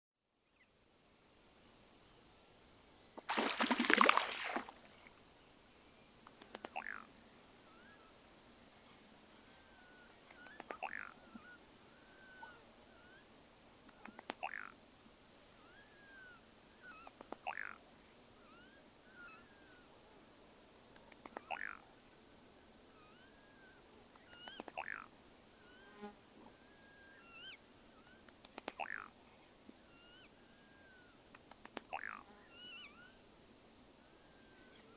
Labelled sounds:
Andean Duck (Oxyura ferruginea)
- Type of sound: song
- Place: Villa Pehuenia (lagunita en la ciudad), Neuquen, Argentina., Argentina
- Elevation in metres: 1200
- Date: 2005-01-23
- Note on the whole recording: Display to the recordist... (?)